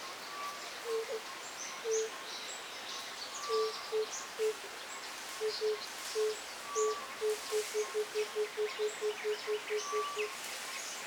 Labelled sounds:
Tambourine Dove (Turtur tympanistria)
- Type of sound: song
- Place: Gitathuru River, Lower Kabete, Nairobi County, Kenya
- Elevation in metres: 1800
- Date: 2021-08-24 09:55
- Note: Bird singing low down in remnant forest near stream. Background call is very faint. Recording amplified and high pass filter applied using Audacity